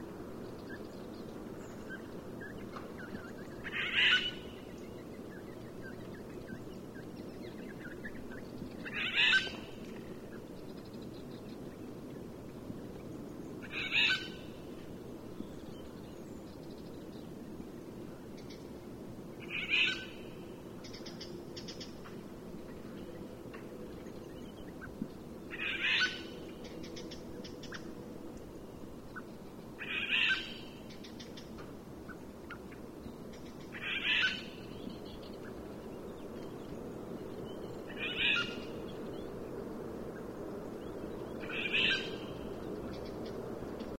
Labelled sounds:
Eurasian Jay (Garrulus glandarius)
- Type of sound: call